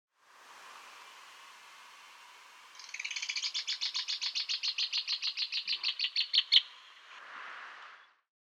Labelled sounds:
Little Thornbird (Phacellodomus sibilatrix)